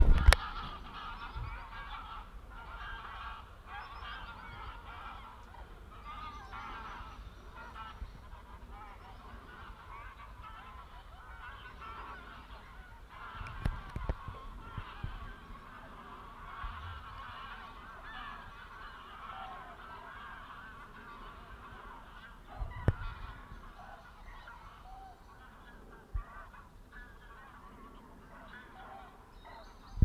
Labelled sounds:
Greylag Goose (Anser anser)
- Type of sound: call, flight call
- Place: Gmina Milicz, Milicz County, Lower Silesian Voivodeship, Poland
- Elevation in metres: 110
- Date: 2019-08-14 19:30